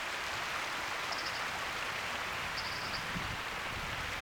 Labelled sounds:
American Dipper (Cinclus mexicanus)
- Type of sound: call
- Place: Little Belt Mountains, Dry Wolf Creek area, Judith Basin County, Montana, United States
- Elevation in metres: 1700
- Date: 2017-04-01 13:47